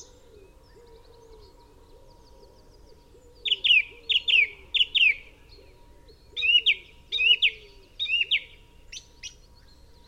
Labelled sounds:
Song Thrush (Turdus philomelos)
- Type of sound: song